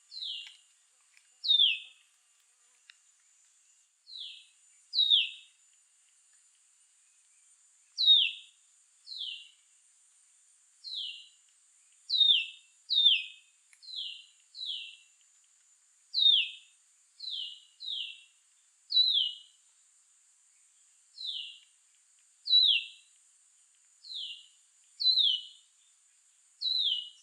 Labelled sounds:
Buff-breasted Babbler (Pellorneum tickelli)
- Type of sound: song